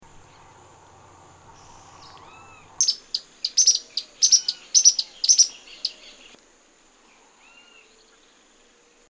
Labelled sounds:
Common Tody-Flycatcher (Todirostrum cinereum)
- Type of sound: chamado/canto
- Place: Fazenda Praia Alta, Lagoa da Confusao-TO, Tocantins, Brazil
- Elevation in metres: 180
- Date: 2016-03-09 16:05
- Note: habitat:Planicie alagada (Arrozal); recorder:Sony PCM-M10; microphone:Sennheiser ME-066; volume setting:6.; weather:Nublado